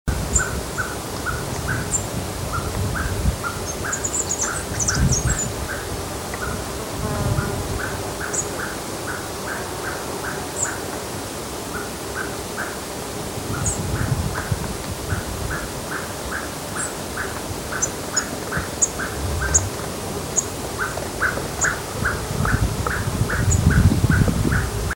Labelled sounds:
Blue-capped Tanager (Sporathraupis cyanocephala)
- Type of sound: song
- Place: Pichincha: Guantug Pungo, Maquipucuna, Ecuador
- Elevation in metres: 2700
- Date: 2007-03-07